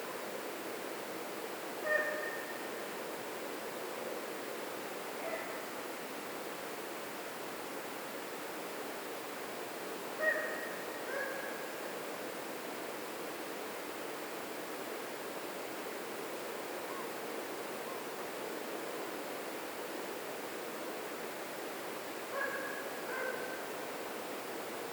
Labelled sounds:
Ural Owl (Strix uralensis)
- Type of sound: “ah”, “wa-wa”(alarm call)
- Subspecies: japonica
- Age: adult
- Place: Suburbs of Sapporo, Hokkaido, Japan
- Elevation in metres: 20
- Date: 2022-03-21 03:25
- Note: HPF. Amplified. The first two ah calls were followed by typical wa-wa call (alarm call 0:11, 0:22). Recorded near (about 30m) the nest